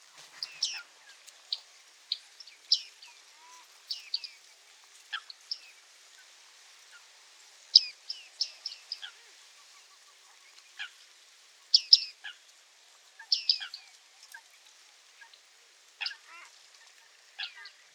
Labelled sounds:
Bearded Reedling (Panurus biarmicus)
- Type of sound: call
- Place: D779, Étang de Charnier, Étang de Crey, Camargue, France
- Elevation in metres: 0
- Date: 2022-02-12 15:00